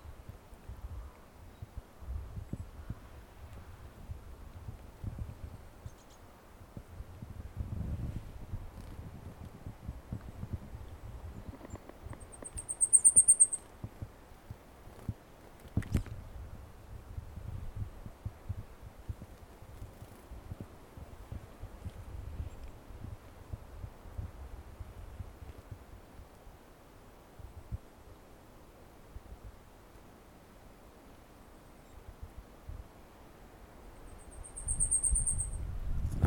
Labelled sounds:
Blackpoll Warbler (Setophaga striata)
- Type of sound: song